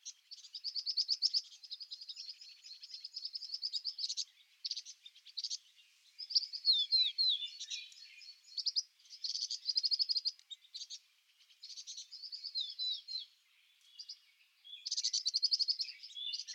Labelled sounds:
Vinous-throated Parrotbill (Sinosuthora webbiana)